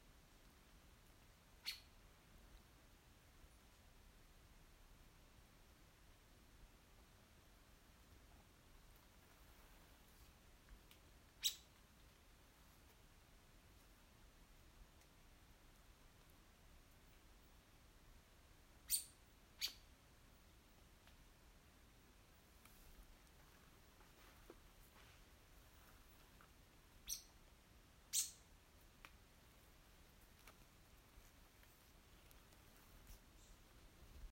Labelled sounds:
Chestnut-crowned Gnateater (Conopophaga castaneiceps)
- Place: Los Encuentros, Yantzaza, Provincia de Zamora Chinchipe, Ecuador
- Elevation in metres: 1550
- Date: 2021-02-16 07:30